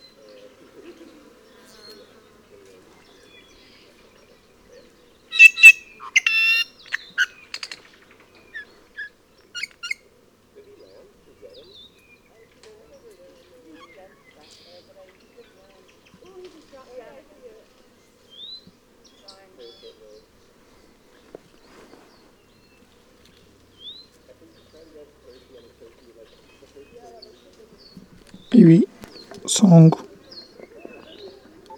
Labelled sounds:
Iiwi (Drepanis coccinea)